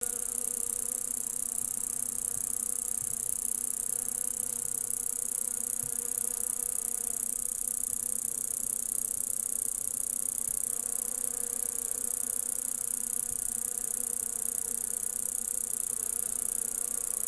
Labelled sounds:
Heath Bushcricket (Gampsocleis glabra)
- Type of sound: calling song
- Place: Eschede, Military grounds Rheinmetall, Germany
- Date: 1993-08-28